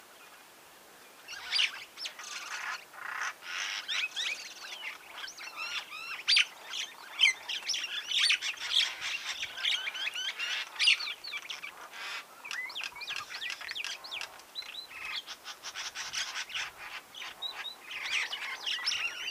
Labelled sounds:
Common Myna (Acridotheres tristis)
- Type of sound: call, song
- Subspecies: tristis
- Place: Talasskiy Alatau mountains, South Kazakhstan province, Kazakhstan
- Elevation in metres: 1700
- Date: 2011-04-11 07:00
- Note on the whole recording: communal song and calls